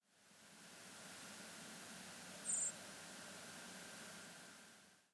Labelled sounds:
Common Blackbird (Turdus merula)
- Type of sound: flight call, nocturnal flight call
- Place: Tychy Hetmańska (near Tychy), Tychy, śląskie, Poland
- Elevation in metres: 260
- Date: 2019-11-13 01:14
- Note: Nocturnal recording in the city, high pass filter 4000 Hz 6 dB, ZOOM H1n